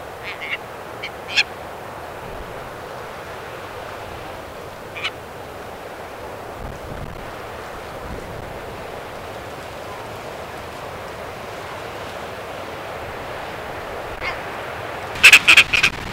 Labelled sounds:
Red-tailed Tropicbird (Phaethon rubricauda)